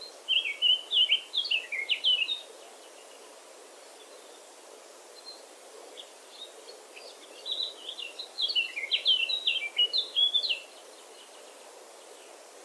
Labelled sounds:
Eurasian Blackcap (Sylvia atricapilla)
- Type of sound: song